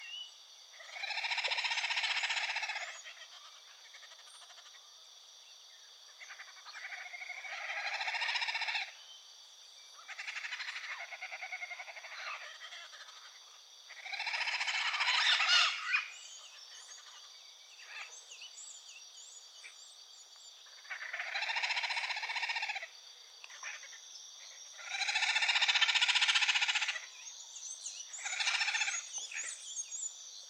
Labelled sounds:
White-eyed Parakeet (Psittacara leucophthalmus)
- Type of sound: call
- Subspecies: callogenys
- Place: La Chonta (near Pucabamba), Chinchipe, Zamora Chinchipe, Ecuador
- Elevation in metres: 1200
- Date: 2021-07-18 17:30